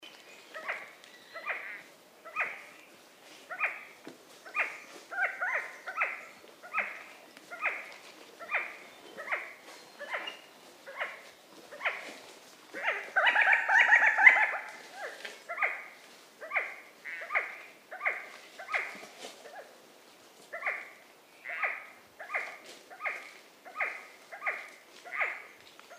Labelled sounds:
Resplendent Quetzal (Pharomachrus mocinno)
- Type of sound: call
- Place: Campamento El Triunfo, Chiapas, Mexico
- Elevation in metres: 1900
- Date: 2015-03-22 18:06
- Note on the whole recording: noise of horses going by in middle third